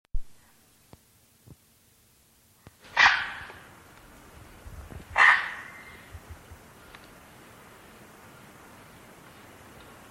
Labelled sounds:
Casqued Oropendola (Cacicus oseryi)
- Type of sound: call, song
- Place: Cocha Cashu, Madre de Dios, Peru
- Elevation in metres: 250
- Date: 2003-08-30
- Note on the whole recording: mostly harsh calls, but cool song e.g. at 29'